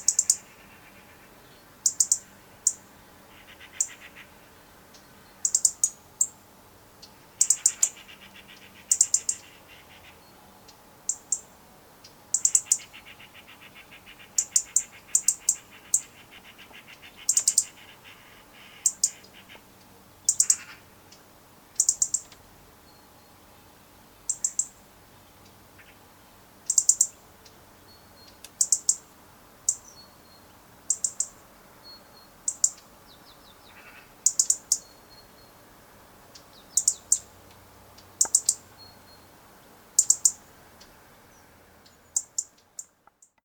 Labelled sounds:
European Robin (Erithacus rubecula)